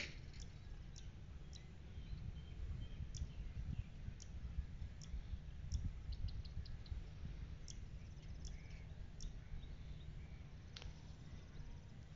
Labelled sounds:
Zitting Cisticola (Cisticola juncidis)
- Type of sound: song
- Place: Chennithala, Alappuzha, Kerala, India
- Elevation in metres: 0
- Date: 2020-11-04 08:00
- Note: Seen the bird in paddy fields